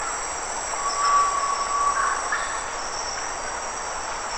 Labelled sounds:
Red-legged Tinamou (Crypturellus erythropus)
- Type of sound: song
- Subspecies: erythropus
- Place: Balneario Subucual, Sucre, Venezuela
- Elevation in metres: 0
- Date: 2003-07-29 18:00
- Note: ID certainty 70%. (Archiv. tape 173 side B track 26 seq. B)